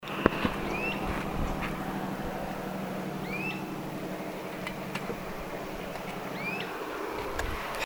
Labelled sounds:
Great Crested Flycatcher (Myiarchus crinitus)
- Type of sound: song
- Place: La Paz, La Paz Department, Honduras
- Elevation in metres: 700
- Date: 2020-01-23 13:00
- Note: grabado con Olympus LS-P4